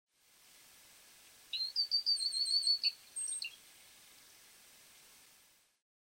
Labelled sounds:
Giant Cowbird (Molothrus oryzivorus)
- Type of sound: song, song (high pitch neigh)
- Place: Laguna de Chorrillos (poblado de Acambuco), Tartagal, Salta, Argentina